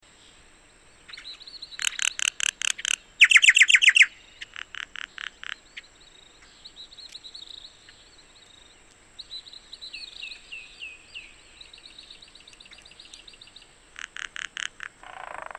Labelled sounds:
Common Myna (Acridotheres tristis)
- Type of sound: song
- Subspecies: tristis
- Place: Kendall, Miami-Dade Co., Florida, United States
- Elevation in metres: 10
- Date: 2012-05-20 06:10
- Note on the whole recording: natural vocalization; song from one of a pair of birds singing from the pavement of an urban parking lot. These birds are part of the established south Florida population